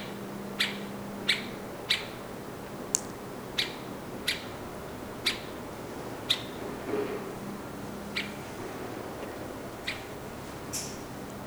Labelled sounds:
Eurasian Three-toed Woodpecker (Picoides tridactylus)
- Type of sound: call